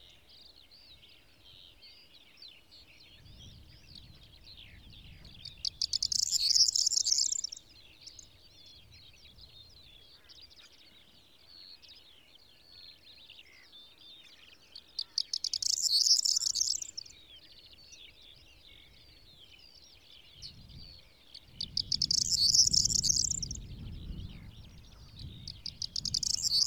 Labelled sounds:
Corn Bunting (Emberiza calandra)
- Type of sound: song